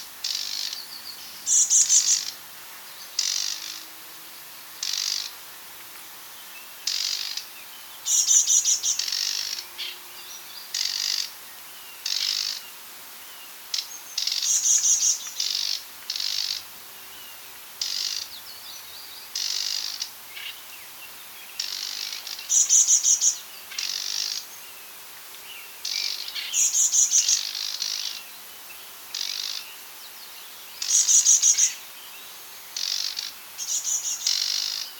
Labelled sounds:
Marsh Warbler (Acrocephalus palustris)
- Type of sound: call